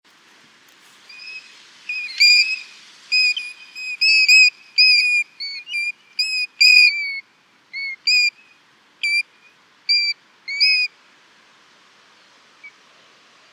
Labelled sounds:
European Golden Plover (Pluvialis apricaria)
- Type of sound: alarm call, call, flight call
- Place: Lierne, Trøndelag, Norway
- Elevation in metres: 360
- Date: 2020-06-09 10:40